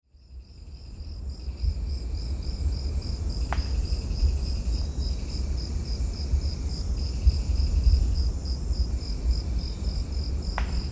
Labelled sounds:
Red-billed Ground Cuckoo (Neomorphus pucheranii)
- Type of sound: bill clapping
- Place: Sabalillo, Loreto, Peru
- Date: 2006-08-30 11:00